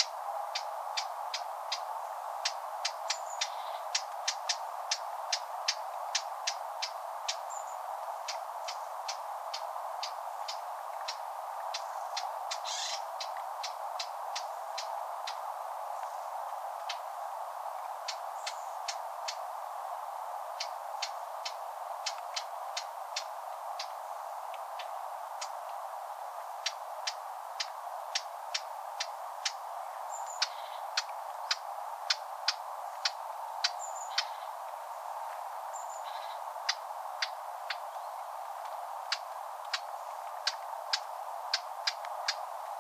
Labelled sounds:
Eurasian Blackcap (Sylvia atricapilla)